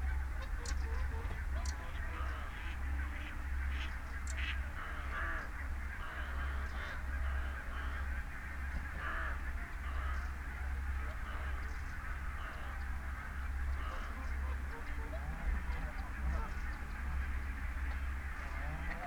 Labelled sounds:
Rook (Corvus frugilegus)